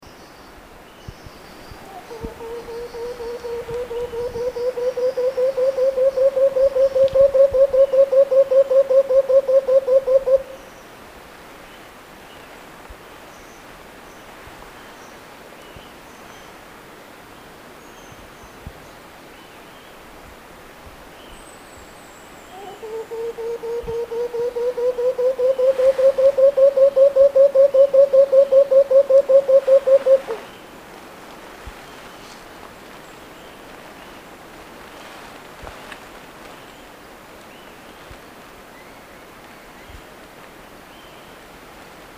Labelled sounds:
Chestnut-throated Huet-huet (Pteroptochos castaneus)
- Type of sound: song
- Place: AM Chile Altos de Lircay NP, Chile
- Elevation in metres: 1200